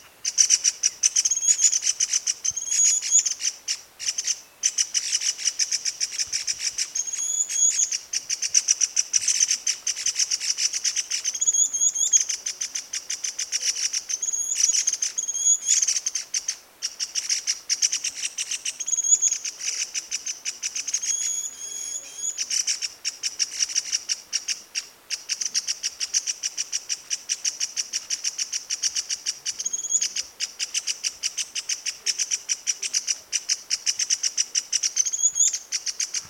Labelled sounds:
Beautiful Sibia (Heterophasia pulchella)
- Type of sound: call
- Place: Eaglenest WLS - Lama Camp, India
- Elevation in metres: 2400
- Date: 2017-03-01 17:15
- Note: A few pairs, at forest edge at the camp